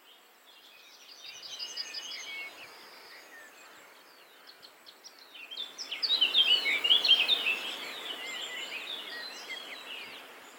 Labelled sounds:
Eurasian Skylark (Alauda arvensis)
- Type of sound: song